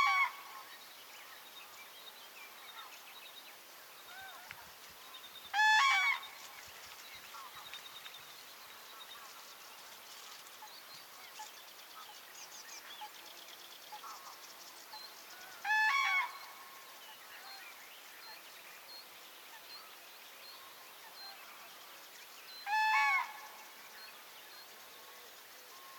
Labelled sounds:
Common Crane (Grus grus)